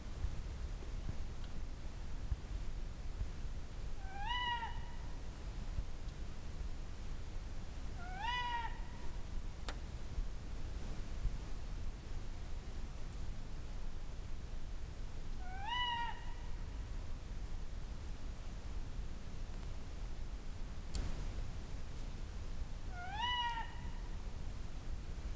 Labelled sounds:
Boreal Owl (Aegolius funereus)
- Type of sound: call